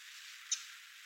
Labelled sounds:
Wilson's Warbler (Cardellina pusilla)
- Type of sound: call
- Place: Blythe, Riverside County, California, United States
- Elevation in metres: 90
- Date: 2020-03-31 08:30
- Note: Typical "jib" call